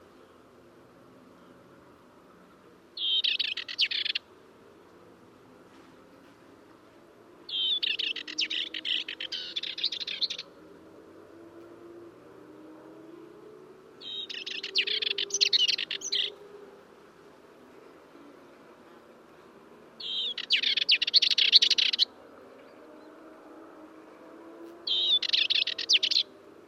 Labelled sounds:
Dartford Warbler (Curruca undata)
- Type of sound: song